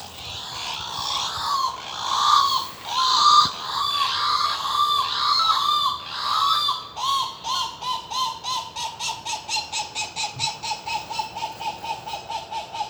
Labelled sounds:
Channel-billed Cuckoo (Scythrops novaehollandiae)
- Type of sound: call, duet
- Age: adult
- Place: Sydney Park (near Alexandria), City of Sydney, New South Wales, Australia
- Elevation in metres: 20
- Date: 2023-12-10 06:48
- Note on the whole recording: calls from a group of four birds, maybe three males vying for the affections of a female, maybe two pair; appears to be some coordination of vocalisations that may be considered duetting